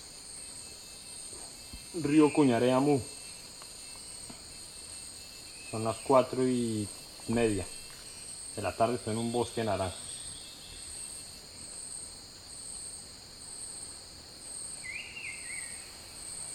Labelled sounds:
Lawrence's Thrush (Turdus lawrencii)